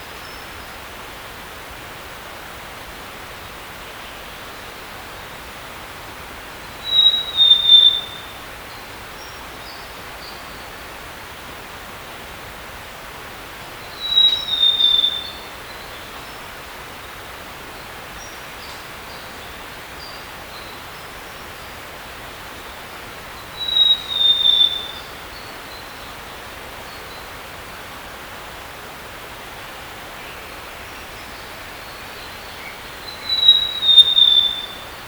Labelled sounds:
Swynnerton's Robin (Swynnertonia swynnertoni)
- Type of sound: song